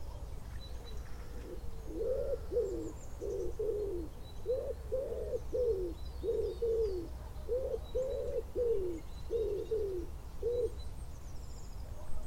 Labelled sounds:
Common Wood Pigeon (Columba palumbus)
- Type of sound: call
- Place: Aghalee, Lisburn, Northern Ireland, United Kingdom
- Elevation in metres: 30
- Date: 2014-03-14 09:30
- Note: Classic call from a Woodpigeon. The introductory stanza consists of four notes. Subsequent phrases consist of five notes. When you listen to the quality of the individual notes, it seems the extra note that is inserted to create a series of five notes is THE SECOND NOTE in the five-note stanza. By listening again to the four-note opening stanza, it can be established that the 'novel' note is missing. Although not especially emphasised in this recording, many Woodpigeons exaggerate the 'novel note' in their delivery. Often the bird raises its voice at this point. In other ways, this recording is typical: an opening salvo of 4 notes, followed by two sets of 5 notes (generally two or three sets of 5 notes are broadcast), followed by a single, solo note that can be thought of as a full stop. This final single note also has a fairly distinctive character and rises slightly in pitch. Two Woodpigeons that call back and forth can be heard at XC193757. One of these employs a longer series of 5 notes in its broadcast, although it conforms to the standard pattern of beginning with four notes and then concluding with a single note. Woodpigeons can be heard from January to late August (sometimes later in autumn too). Apart from the - let's call it - social cooing, their vocabulary is limited. Deep groans can sometimes be heard (XC193899) and, of course, the species employs wing-claps as part of its display. By listening a lot to Woodpigeons (in Northern Ireland) throughout 2013 and 2014, a remarkable difference in the timing of calling became clear. Both winters were mild but in 2013 almost no Woodpigeons called until the second half of March (and only infrequently during late March). The 2013 breeding season was remarkably poor in all countryside that I regularly visit. For example, I saw just one young Woodpigeon in my garden (where Woodpigeons are present throughout the year). As a result of the low productivity and late commencement of calling in 2013, it was immediately clear that a change in calling schedules affected 2014. Birds began calling regularly in mid January and a busy level of calling was maintained right through February and March. Amazingly, I then saw youngsters in early April and breeding continued right though until early September (as I write). Whatever triggered the good breeding season (and winter weather may not have been a direct factor, except if the mild winter of 2012-2013 might have influenced activity in 2013-14 if the population had enjoyed a boom in numbers from the first mild winter?) the upshot was that early calling also signalled early breeding. Of course, more detailed monitoring may show that all of these things are run-of-the-mill in the ways of the Woodpigeon!